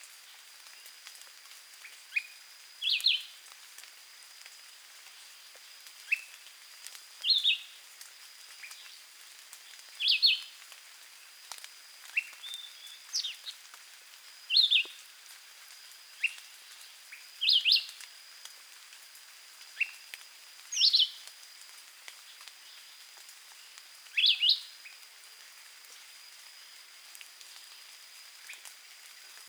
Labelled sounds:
Chivi Vireo (Vireo chivi)
- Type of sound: song